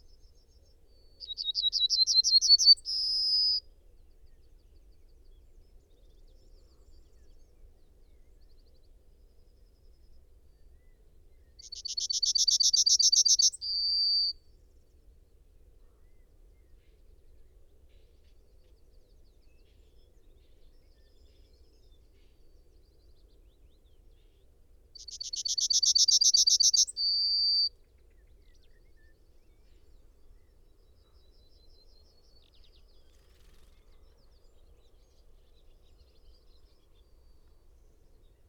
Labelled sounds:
Yellowhammer (Emberiza citrinella)
- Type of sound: song